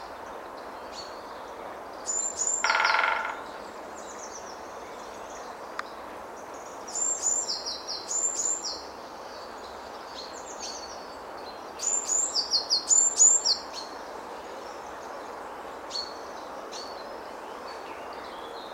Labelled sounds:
Great Spotted Woodpecker (Dendrocopos major)
- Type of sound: drumming
- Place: Parque del Agua, Zaragoza, Aragón, Spain
- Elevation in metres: 200
- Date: 2019-03-28 18:00